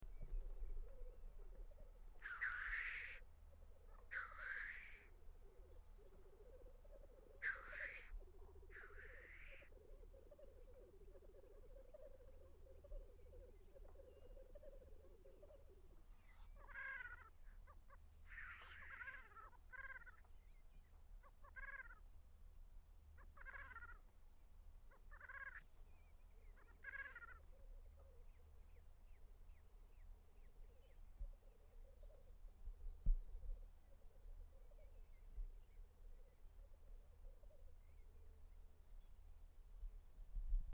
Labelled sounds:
Black Grouse (Lyrurus tetrix)
- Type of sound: call, song
- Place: Am Blàr Dubh, Ros an Ear, Na Gaidhealtachd, Scotland, United Kingdom
- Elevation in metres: 120
- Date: 2019-04-18 06:00